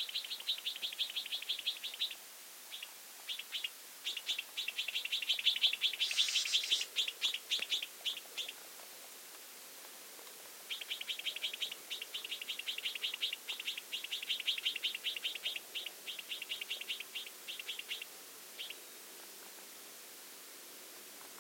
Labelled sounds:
Bewick's Wren (Thryomanes bewickii)